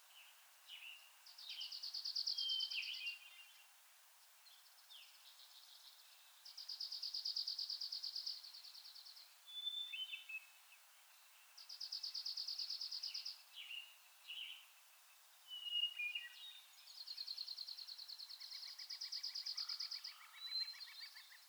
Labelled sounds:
Hermit Thrush (Catharus guttatus)
- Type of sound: song